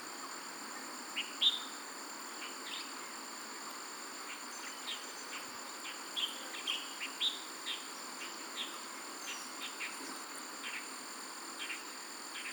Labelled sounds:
Collared Finchbill (Spizixos semitorques)